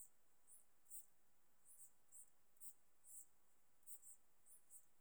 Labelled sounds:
Schmidt's Marbled Bush-cricket (Eupholidoptera schmidti)
- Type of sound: calling song
- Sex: male
- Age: adult
- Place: Vlorë, Dukat (village), Albania
- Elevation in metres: 370
- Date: 2023-07-28 01:43